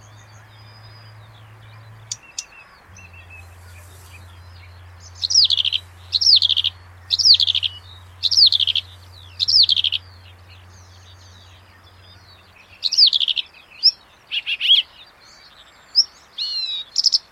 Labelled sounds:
Blyth's Reed Warbler (Acrocephalus dumetorum)
- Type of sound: song